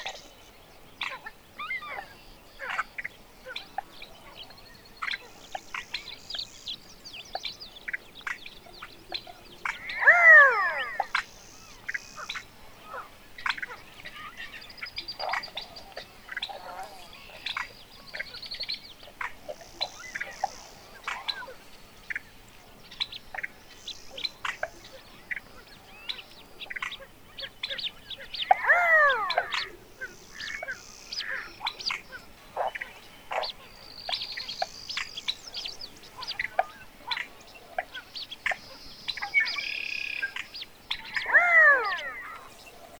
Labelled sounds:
Redhead (Aythya americana)
- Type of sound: call